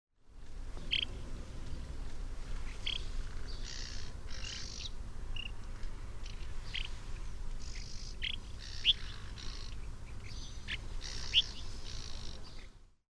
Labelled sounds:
Desert Finch (Rhodospiza obsoleta)
- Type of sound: call
- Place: Kanshengel, Kazakhstan
- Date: 2023-05-26 10:45